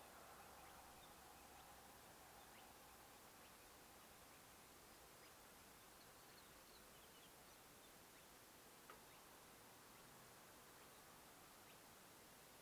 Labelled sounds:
Spotted Crake (Porzana porzana)
- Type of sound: song